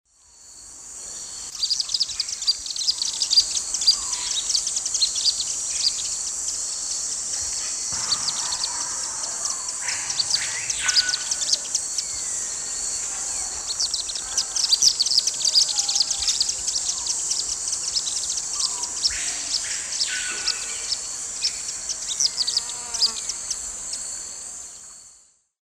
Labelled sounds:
Short-tailed Swift (Chaetura brachyura)
- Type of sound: flight call
- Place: Sucumbíos: 'La Selva Jungle Lodge', n bank Río Napo, Ecuador
- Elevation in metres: 220